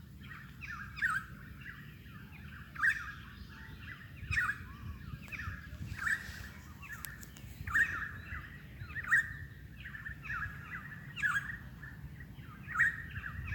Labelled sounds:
Little Friarbird (Philemon citreogularis)
- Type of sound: dawn song
- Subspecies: sordidus
- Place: East Point, Darwin Municipality, Northern Territory, Australia
- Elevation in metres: 20
- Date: 2021-10-28 05:53